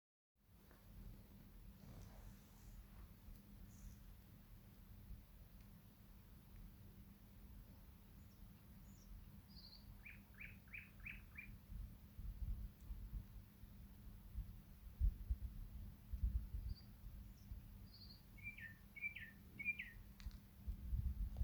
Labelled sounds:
Thrush Nightingale (Luscinia luscinia)
- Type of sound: song
- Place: Sjöbo Municipality, Skåne län, Sweden
- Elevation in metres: 100
- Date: 2019-05-25 22:00